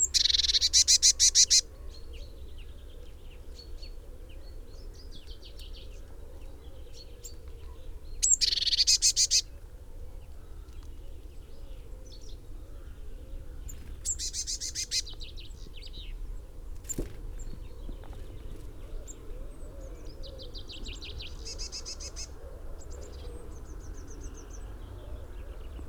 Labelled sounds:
Eurasian Blue Tit (Cyanistes caeruleus)
- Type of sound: call